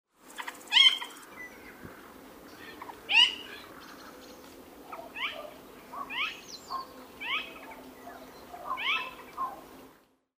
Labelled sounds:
Western Marsh Harrier (Circus aeruginosus)
- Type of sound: flight call, song
- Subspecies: aeruginosus
- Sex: male
- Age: adult
- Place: Kiskunhalas, Kiskunhalas District, Bács-Kiskun, Hungary
- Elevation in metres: 130
- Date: 2020-08-13 09:00
- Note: Advertising call similar to high sky song of male on approaching female in breeding place in high excitement